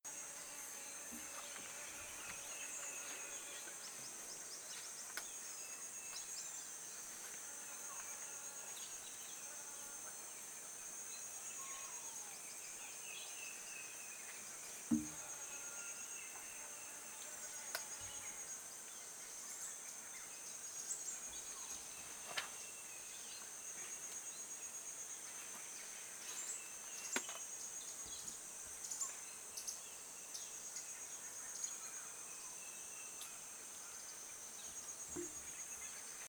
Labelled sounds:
Olivaceous Flycatcher (Muscicapa olivascens)
- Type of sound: call
- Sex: male
- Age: adult
- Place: Lobeke National park, Petite Savana, platform, Cameroon
- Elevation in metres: 420
- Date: 2019-03-14 10:30
- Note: Male heard on forest interior close to the platform. I think that he was on understory